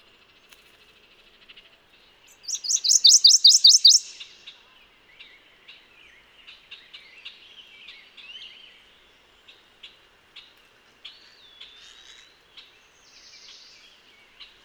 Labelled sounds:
Prothonotary Warbler (Protonotaria citrea)